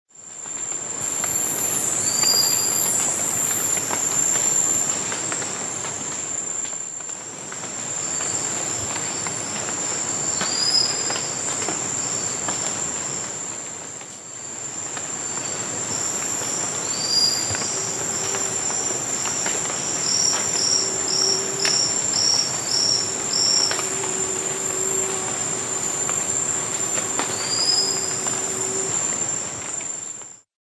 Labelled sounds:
Semiplumbeous Hawk (Leucopternis semiplumbeus)
- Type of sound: call
- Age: juvenile
- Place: Esmeraldas: Corriente Grande, Río Chimbagal, Ecuador
- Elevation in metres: 100
- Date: 2001-04-23
- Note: Moore et al. 2013: Bird Sounds of Ecuador DVD Intervals shortened